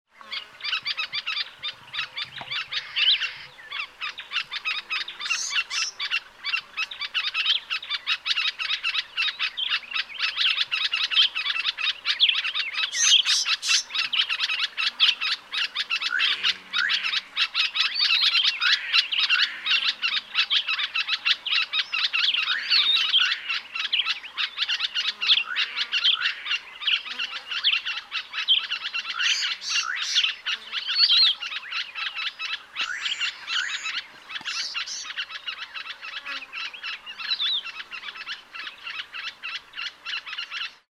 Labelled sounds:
Dark-capped Bulbul (Pycnonotus tricolor)
- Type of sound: call
- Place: Near Lembeni, Kilimanjaro, Tanzania
- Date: 2019-10-31 08:30